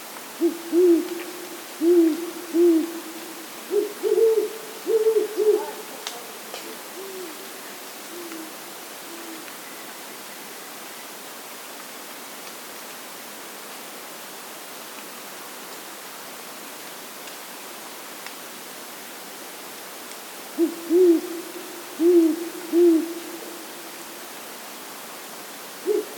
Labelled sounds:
Great Horned Owl (Bubo virginianus)